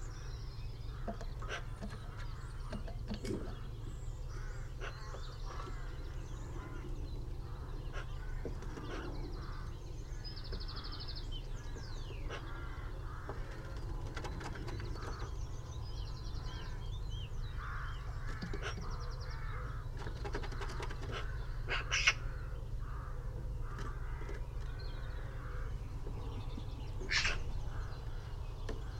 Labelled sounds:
Eurasian Magpie (Pica pica)
- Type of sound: call